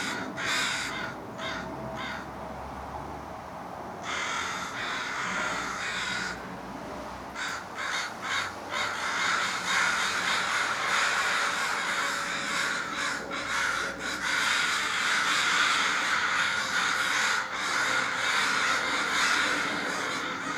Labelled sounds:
American Crow (Corvus brachyrhynchos)
- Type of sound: call